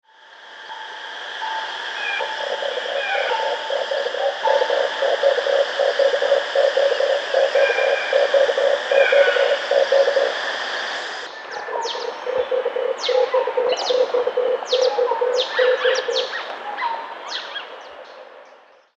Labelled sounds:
Red Collared Dove (Streptopelia tranquebarica)
- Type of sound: song
- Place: Preah Vihear, Cambodia
- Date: 2002-03-12